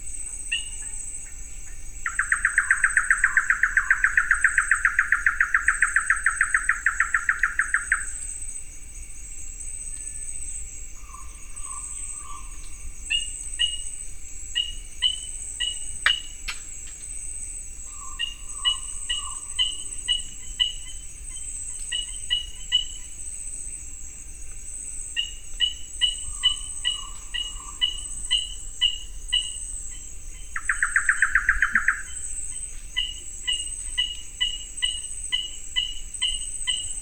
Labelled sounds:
Greater Racket-tailed Drongo (Dicrurus paradiseus)
- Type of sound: call